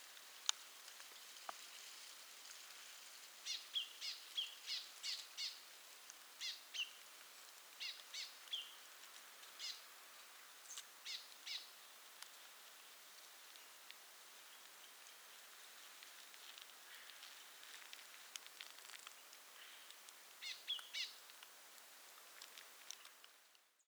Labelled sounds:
Caspian Tit (Poecile hyrcanus)
- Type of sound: call